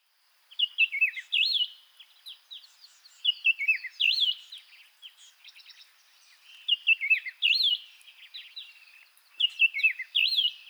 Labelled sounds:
White-browed Scrub Robin (Cercotrichas leucophrys)
- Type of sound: song
- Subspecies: brunneiceps
- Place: Swara Plains Conservancy, Lukenya, Machakos County, Kenya
- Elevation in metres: 1600
- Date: 2020-02-01 07:45